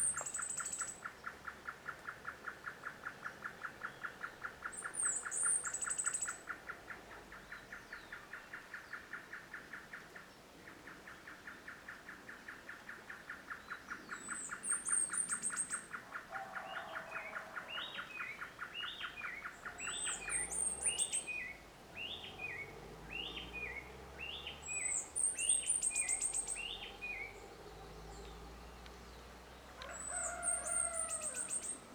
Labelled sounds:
Chestnut-capped Brushfinch (Arremon brunneinucha)
- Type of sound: song